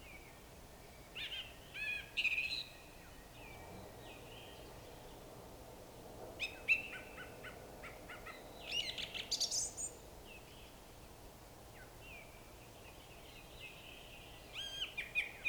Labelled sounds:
Song Thrush (Turdus philomelos)
- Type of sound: song